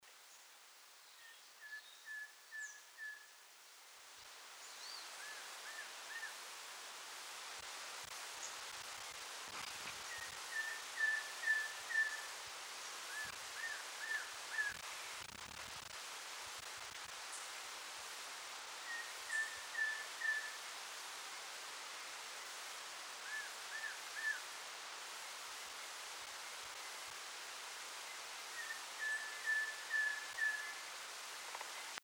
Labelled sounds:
Masked Trogon (Trogon personatus)
- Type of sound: song
- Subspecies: personatus
- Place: Alrededores de Monte Loro, Reserva Zona Alta Rio Quindio, Quindio, Colombia
- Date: 1998-11-17 10:33